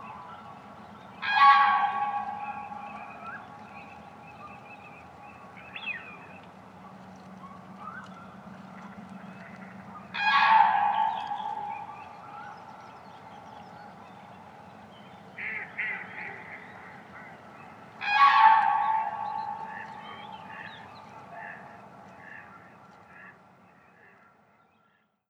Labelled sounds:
Common Crane (Grus grus)
- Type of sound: song